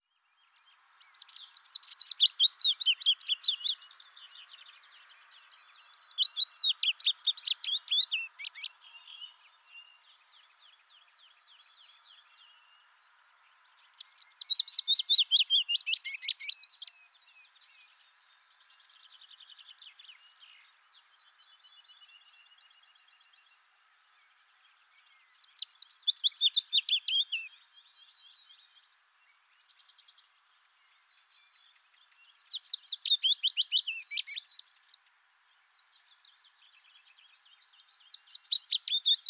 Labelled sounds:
Willow Warbler (Phylloscopus trochilus)
- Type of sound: song
- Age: adult
- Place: Tierra de Tábara (near Faramontanos de Tábara), Zamora, Castile and León, Spain
- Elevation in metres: 750
- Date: 2023-05-19 08:00